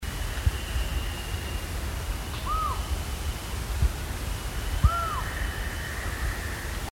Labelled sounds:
Collared Forest Falcon (Micrastur semitorquatus)
- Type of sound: song, "
- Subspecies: naso
- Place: Magdalena: San Lorenzo ridge, Sierra Nevada de Santa Marta, Colombia
- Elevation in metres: 2220
- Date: 2007-02-07 05:45